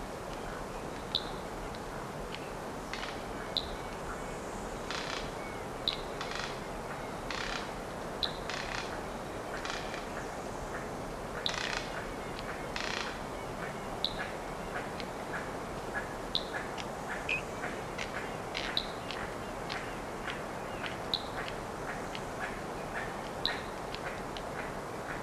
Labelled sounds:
Black-billed Mountain Toucan (Andigena nigrirostris)
- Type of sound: non vocal